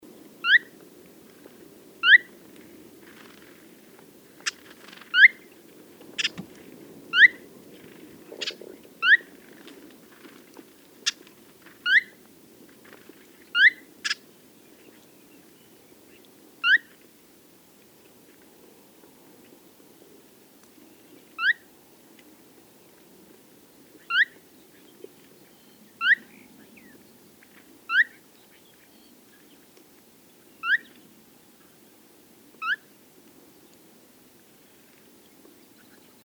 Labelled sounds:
Phainopepla (Phainopepla nitens)
- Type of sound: call
- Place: e. of Silver Peak, Mojave NP, San Bernardino County, California, United States
- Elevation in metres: 1200
- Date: 2019-02-07 10:03